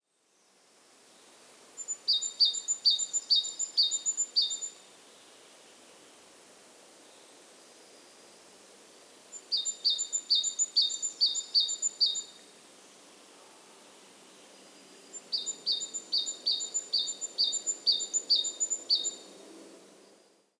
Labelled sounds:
Great Tit (Parus major)
- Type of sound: song
- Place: Tychy, Mikołów County, śląskie, Poland
- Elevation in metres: 300
- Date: 2021-04-18 16:10
- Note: Beech forest, ME 66, Tascam DR-100 MK III